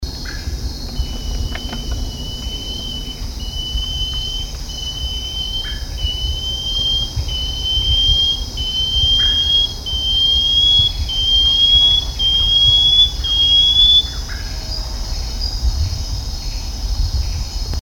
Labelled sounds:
Banded Antbird (Dichrozona cincta)
- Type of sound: song
- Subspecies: stellata
- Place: Orellana: 'Maxus' road km 37 (27 km SSE Pompeya), Ecuador
- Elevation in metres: 250
- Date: 1994-07-11